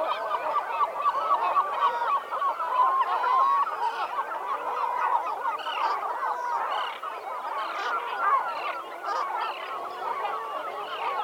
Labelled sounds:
Vega Gull (Larus vegae)
- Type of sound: call